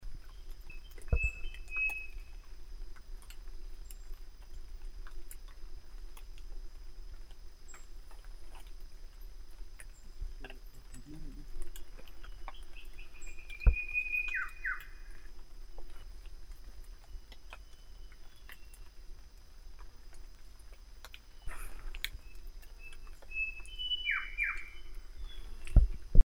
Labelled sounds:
Rusty Whistler (Pachycephala hyperythra)
- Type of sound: song
- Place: Arfak Mountains, near Mokwan Village, West Papua, Indonesia
- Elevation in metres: 1500
- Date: 2019-07-26 08:30